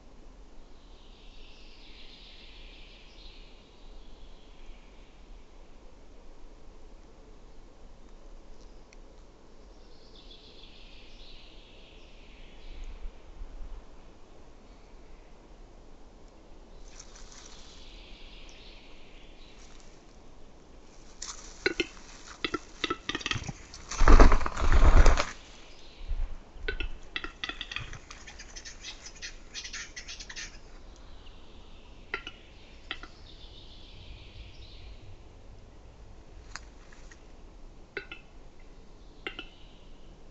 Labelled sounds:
Western Capercaillie (Tetrao urogallus)
- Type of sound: song